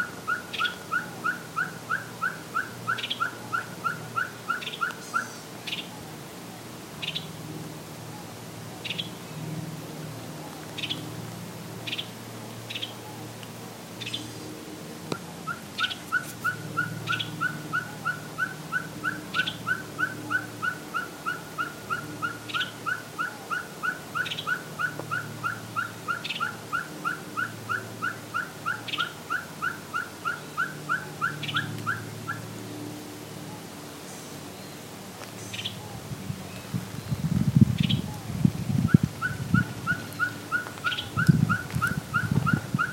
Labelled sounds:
Ferruginous Pygmy Owl (Glaucidium brasilianum)
- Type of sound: call